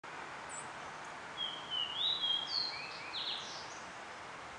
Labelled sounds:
Red Fox Sparrow (Passerella iliaca)
- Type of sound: song
- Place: La Malbaie, Charlevoix-Est, Québec, Canada
- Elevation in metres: 150
- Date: 2017-05-03 09:00